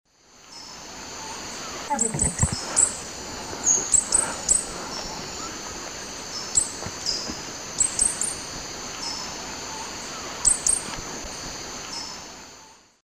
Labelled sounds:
Opal-crowned Tanager (Tangara callophrys)
- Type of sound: call
- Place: Sucumbíos: 'Sacha Lodge', n bank Río Napo, Ecuador
- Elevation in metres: 220
- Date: 1999-07-06